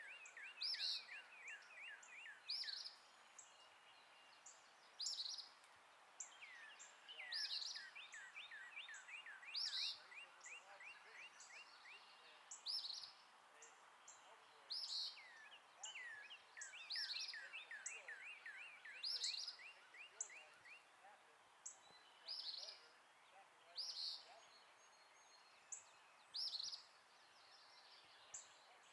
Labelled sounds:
Eastern Phoebe (Sayornis phoebe)
- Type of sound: song
- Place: Pittsburgh, Allegheny County, Pennsylvania, United States
- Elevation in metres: 220
- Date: 2020-04-05 08:30